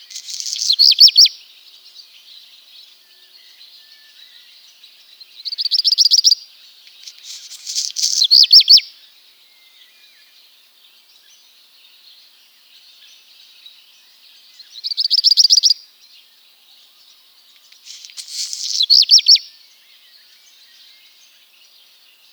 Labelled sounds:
Black Redstart (Phoenicurus ochruros)
- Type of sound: song